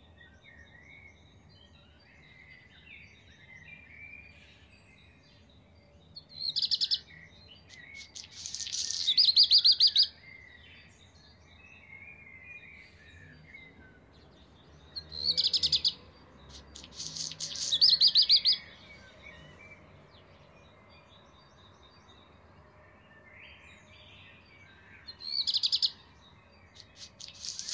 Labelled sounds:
Black Redstart (Phoenicurus ochruros)
- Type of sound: song